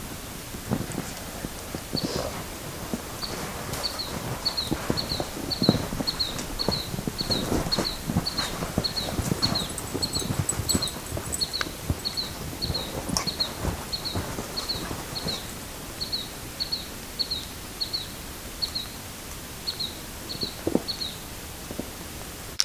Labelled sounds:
Pygmy Nuthatch (Sitta pygmaea)
- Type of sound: call, doublet call
- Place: Spring Gulch, near Lyons, Larimer County, Colorado, United States
- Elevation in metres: 1800
- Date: 2016-01-31 10:30
- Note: Unusual doublet call given in Ponderosa Pine habitat in Roosevelt National Forest. Recording amplified 32x with WavePad Sound Editor